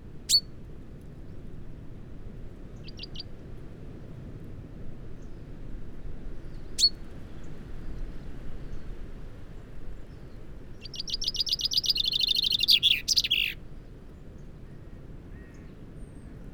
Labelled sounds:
Common Chaffinch (Fringilla coelebs)